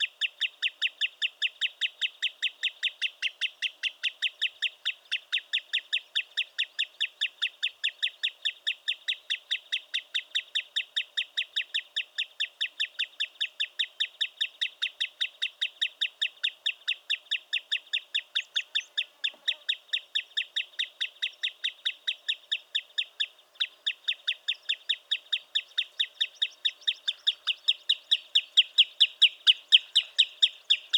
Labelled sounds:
Wood Sandpiper (Tringa glareola)